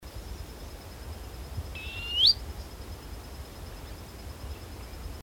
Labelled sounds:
Loja Tyrannulet (Zimmerius flavidifrons)
- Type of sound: call
- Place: Chimborazo: Huigra-El Triunfo road, Ecuador
- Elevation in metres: 1650
- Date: 2015-03-08 10:04